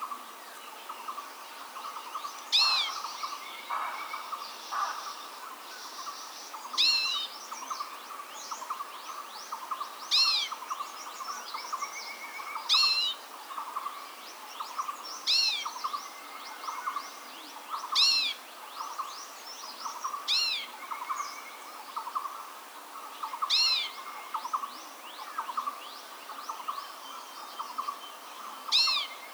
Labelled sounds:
Vietnamese Greenfinch (Chloris monguilloti)
- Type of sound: call